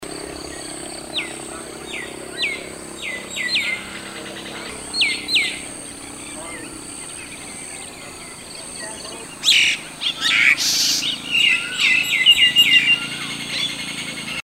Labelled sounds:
Common Myna (Acridotheres tristis)
- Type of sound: call
- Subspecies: tristis
- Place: Kaeng Krachan National Park Head Quarters, Phetchaburi, Thailand
- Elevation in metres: 100
- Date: 2012-01-26
- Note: A pair next to the lake